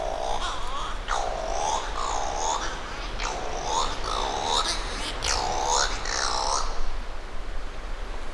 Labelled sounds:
Scopoli's Shearwater (Calonectris diomedea)
- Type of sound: song
- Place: Île de Port-Cros, Hyères, Var, Provence-Alpes-Côte d'Azur, France
- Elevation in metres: 0
- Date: 2023-05-25 00:30